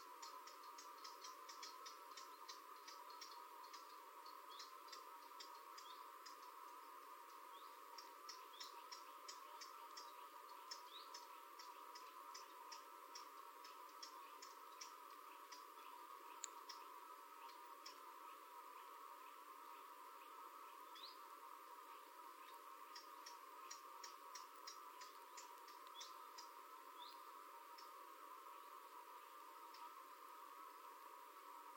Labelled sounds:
Eurasian Blackcap (Sylvia atricapilla)